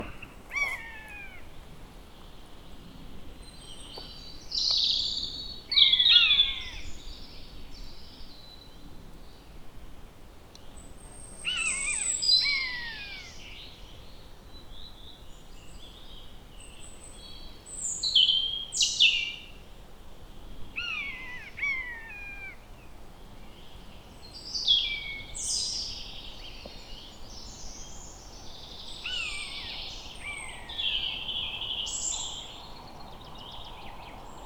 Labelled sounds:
Common Buzzard (Buteo buteo)
- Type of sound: call
- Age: adult
- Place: Arrondissement de Poitiers (near Vouillé), Vienne, Nouvelle-Aquitaine, France
- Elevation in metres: 140
- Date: 2023-06-16 12:00